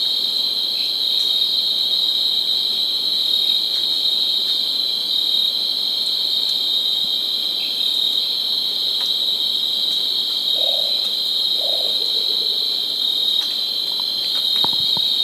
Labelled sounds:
Band-bellied Owl (Pulsatrix melanota)